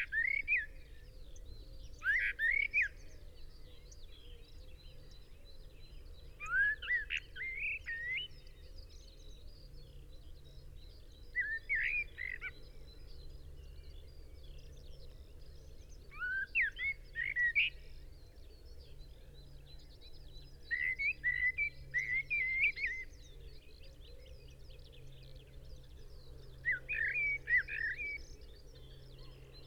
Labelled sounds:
Common Blackbird (Turdus merula)
- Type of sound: song